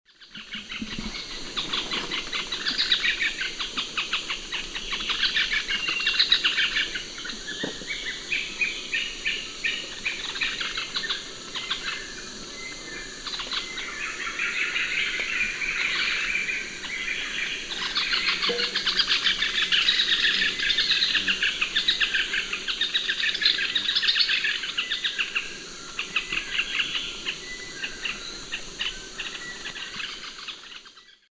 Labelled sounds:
Yellow-billed Nunbird (Monasa flavirostris)
- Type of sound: call
- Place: Napo: Río Hollín 17 road km NE Archidona, Ecuador
- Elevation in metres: 750